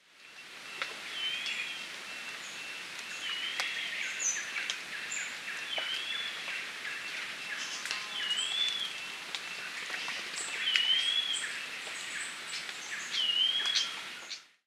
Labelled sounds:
Grey-streaked Honeyeater (Ptiloprora perstriata)
- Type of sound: song
- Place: Enga Province; Kumul Lodge, Papua New Guinea
- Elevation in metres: 2800
- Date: 2012-07-24 09:00